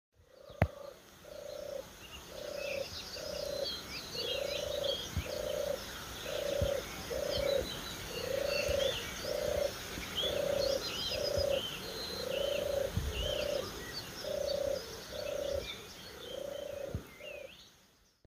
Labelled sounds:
European Turtle Dove (Streptopelia turtur)
- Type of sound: song
- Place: Åby (Uppsala), Uppsala, Uppsala län, Sweden
- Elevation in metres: 30
- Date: 2021-06-25 19:30